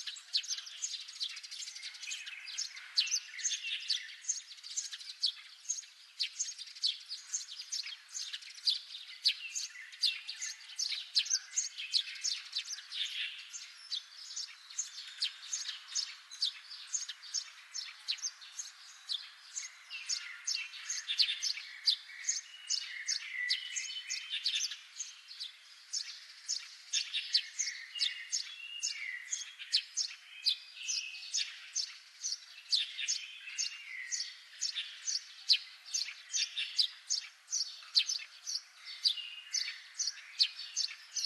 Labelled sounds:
Eurasian Tree Sparrow (Passer montanus)